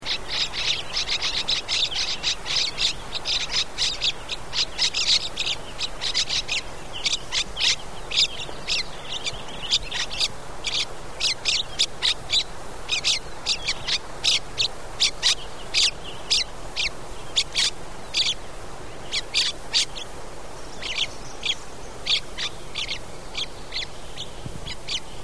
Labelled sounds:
Black-winged Parrot (Hapalopsittaca melanotis)
- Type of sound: flight call
- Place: Chojña Khota, first lower camp; near Inquisivi, La Paz, Bolivia
- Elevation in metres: 3100
- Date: 1993-12-08 7:30
- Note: Party of six